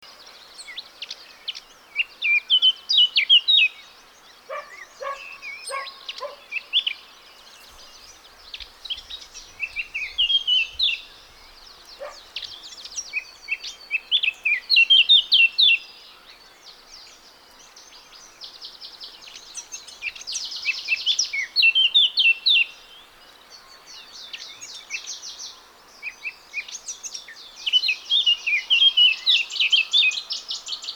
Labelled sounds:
Eurasian Blackcap (Sylvia atricapilla)
- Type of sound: song, song and alarmcall
- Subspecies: heineken
- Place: Embalse de Valle Molina, Tenerife, Canary Islands, Spain
- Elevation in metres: 400
- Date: 2010-03-10 12:56